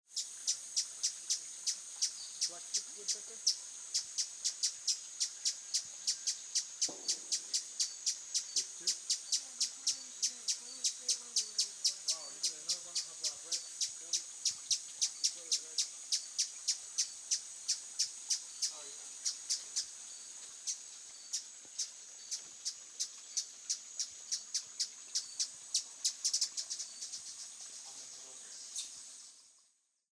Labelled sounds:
Rufous-tailed Hummingbird (Amazilia tzacatl)
- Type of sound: song
- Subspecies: tzacatl
- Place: Achiote Road, Colón Province, Panama
- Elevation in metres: 25
- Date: 2010-12-25 09:28
- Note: Song given while perched in a heliconia thicket beside the road